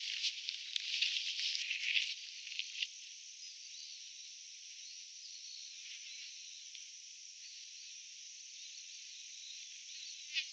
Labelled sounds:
Pacific Swift (Apus pacificus)
- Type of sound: call
- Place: Tablelands, Barkly Shire, Northern Territory, Australia
- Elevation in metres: 220
- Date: 2020-04-07 18:00
- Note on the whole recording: Large flock feeding overhead